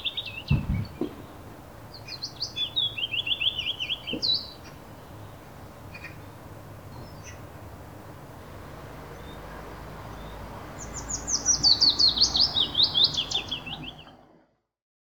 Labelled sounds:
Willow Warbler (Phylloscopus trochilus)
- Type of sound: song